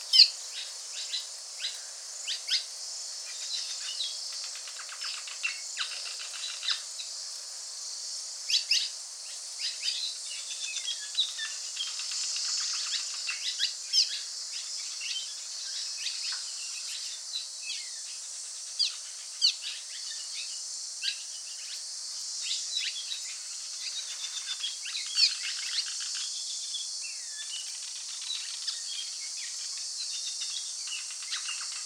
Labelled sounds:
Cave Swallow (Petrochelidon fulva)
- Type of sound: call
- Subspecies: pallida
- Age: adult
- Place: Rocksprings, Edwards County, Texas, United States
- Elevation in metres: 600
- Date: 2020-07-04 15:06